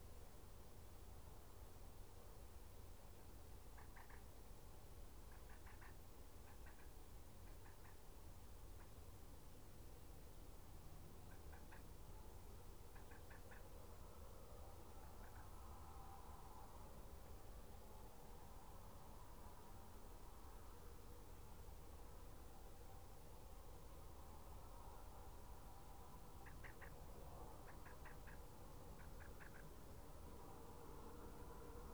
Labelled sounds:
Common Moorhen (Gallinula chloropus)
- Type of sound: nocturnal flight call
- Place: Kerlouan, France
- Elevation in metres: 10
- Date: 2023-04-27 05:30